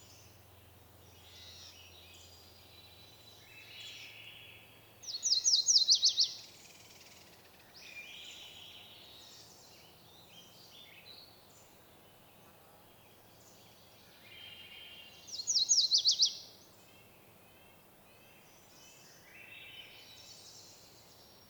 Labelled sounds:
American Yellow Warbler (Setophaga aestiva)
- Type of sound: song